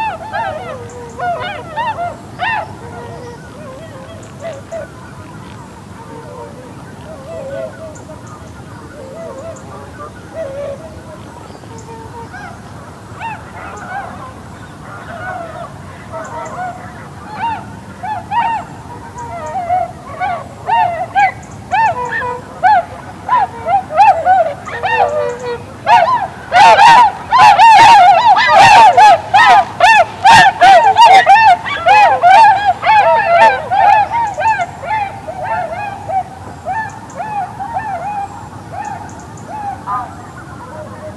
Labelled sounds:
Tundra Swan (Cygnus columbianus)
- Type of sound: flight call